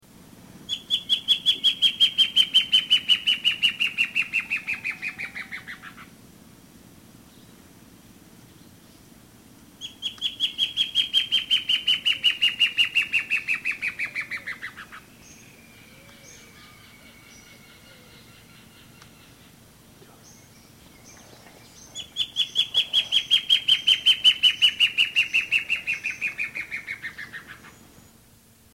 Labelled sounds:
Ash-breasted Antbird (Myrmoborus lugubris)
- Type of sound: song
- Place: Ilha Anavilhanas, west of Manaus, Brazil
- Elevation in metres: 6
- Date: 2005-09-26 7:50